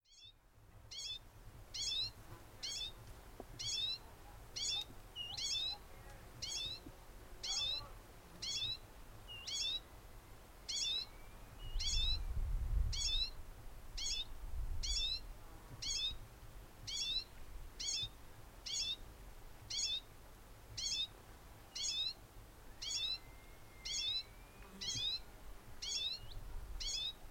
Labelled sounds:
Lesser Redpoll (Acanthis cabaret)
- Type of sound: call
- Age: juvenile
- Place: Derrycassan, Ireland
- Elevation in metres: 20
- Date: 2020-07-08 11:30
- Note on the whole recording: Juvenile calling incessantly from willow scrub on edge of damp, unimproved field